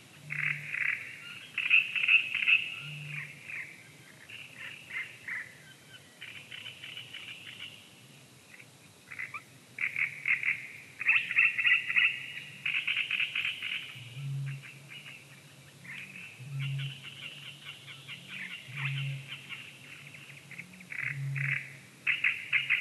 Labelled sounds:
Great Reed Warbler (Acrocephalus arundinaceus)
- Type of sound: song